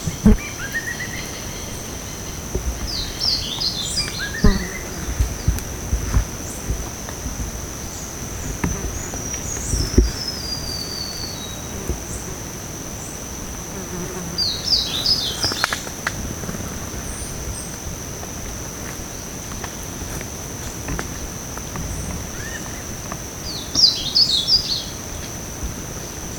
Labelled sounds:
Blackish-blue Seedeater (Amaurospiza moesta)
- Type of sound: song